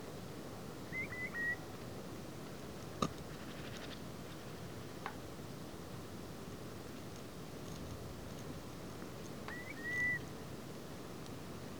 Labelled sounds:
Eurasian Curlew (Numenius arquata)
- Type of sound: nocturnal flight call
- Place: Hachmühlen, Niedersachsen, Germany
- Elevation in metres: 110
- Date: 2021-03-21 01:37